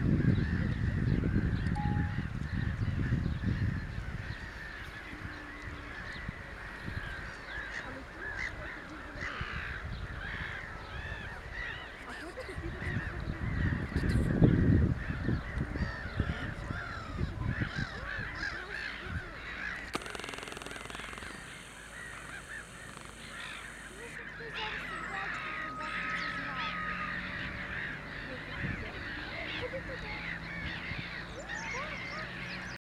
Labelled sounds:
Black-headed Gull (Chroicocephalus ridibundus)
- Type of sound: call